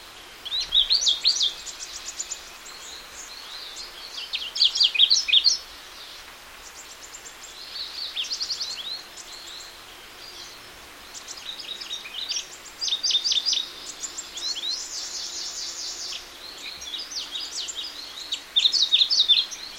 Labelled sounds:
Martens's Warbler (Phylloscopus omeiensis)
- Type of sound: song
- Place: Erlang, Sichuan, China
- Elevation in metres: 2400
- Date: 2015-06-08 11:00